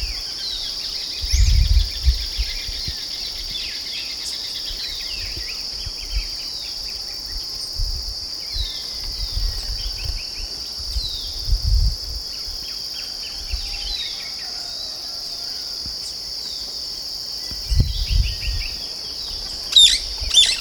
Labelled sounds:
Boat-billed Flycatcher (Megarynchus pitangua)